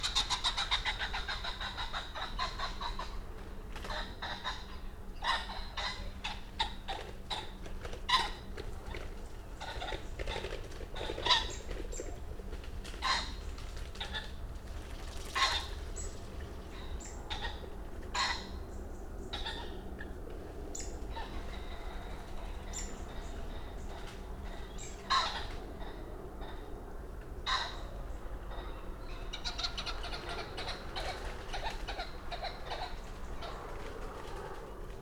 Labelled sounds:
Common Pheasant (Phasianus colchicus)
- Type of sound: call, flight call
- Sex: female, male
- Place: Ryedale District (near West Lutton), North Yorkshire, England, United Kingdom
- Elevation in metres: 100
- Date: 2017-11-04 17:01
- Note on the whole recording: Pheasant calls ... not filtered ... parabolic ... background noise ... birds coming in to roost